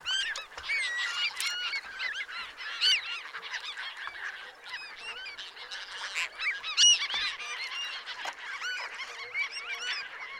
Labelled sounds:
Bonaparte's Gull (Chroicocephalus philadelphia)
- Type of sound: call, flight call
- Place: Farallon's Rock, sinaloa, Mexico
- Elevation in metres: -90
- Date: 2020-02-01 13:00